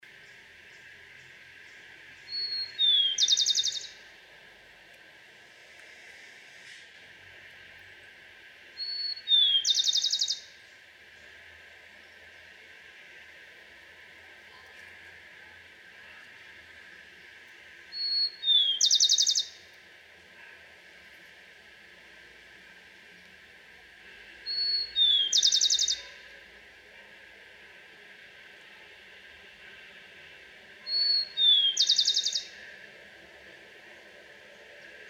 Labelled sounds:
Rufous-collared Sparrow (Zonotrichia capensis)
- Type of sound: song
- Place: Bogotá, Centro, Parque de la Independencia, Colombia
- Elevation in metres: 2622
- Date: 2020-05-08 11:02